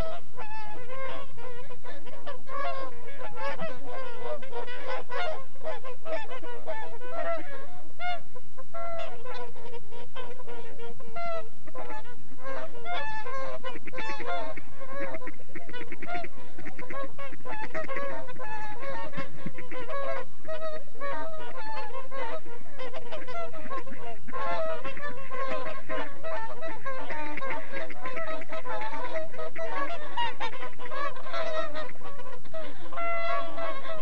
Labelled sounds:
Whooper Swan (Cygnus cygnus)
- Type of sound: nocturnal flight call